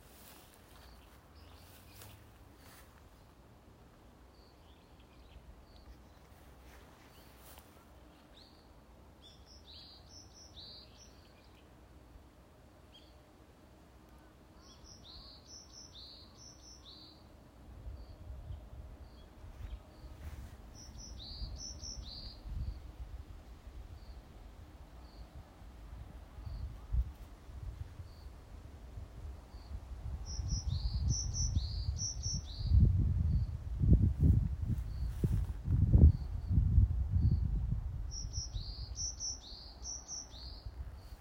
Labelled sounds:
Varied Tit (Sittiparus varius)
- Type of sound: song